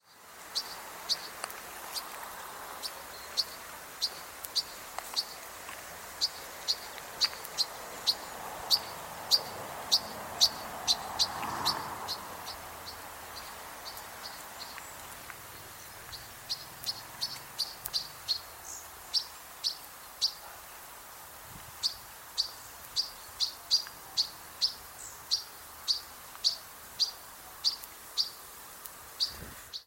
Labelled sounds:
European Pied Flycatcher (Ficedula hypoleuca)
- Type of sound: call
- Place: Estuário do Âncora, Caminha, Viana do Castelo, Portugal
- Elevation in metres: 0
- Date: 2022-09-03 10:48